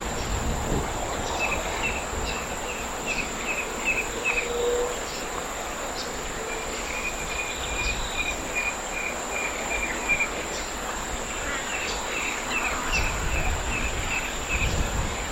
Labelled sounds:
Stripe-chested Antwren (Myrmotherula longicauda)
- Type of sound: song
- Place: Cordillera Escalera, San Martin, Peru
- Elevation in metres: 1100
- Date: 2014-05-19 08:30